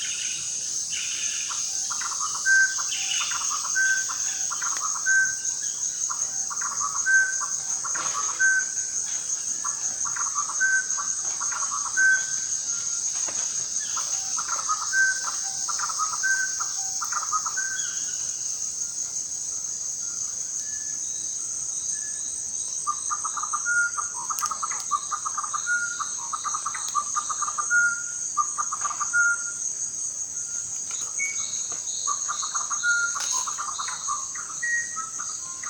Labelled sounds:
Song Wren (Cyphorhinus phaeocephalus)
- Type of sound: song